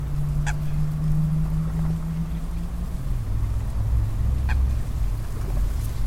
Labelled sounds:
Eurasian Coot (Fulica atra)
- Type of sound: call
- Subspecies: atra
- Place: Tejina (La Laguna), Tenerife, Canary Islands, Spain
- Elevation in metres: 160
- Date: 2019-04-04 15:30
- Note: An adult bird showing territorial behaviour against another Coot